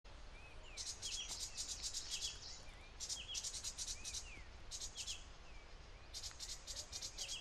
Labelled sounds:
Green-backed Tit (Parus monticolus)
- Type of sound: alarm call
- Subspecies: yunnanensis
- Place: Aba Zangzuqiangzuzizhizhou, Sichuan Sheng, China
- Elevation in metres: 2300
- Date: 2016-05-28 11:30